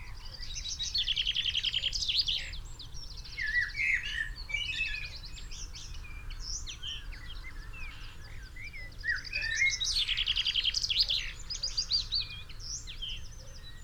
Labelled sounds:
Common Blackbird (Turdus merula)